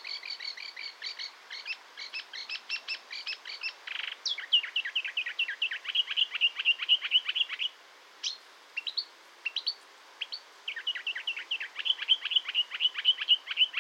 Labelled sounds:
Marsh Warbler (Acrocephalus palustris)
- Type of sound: imitation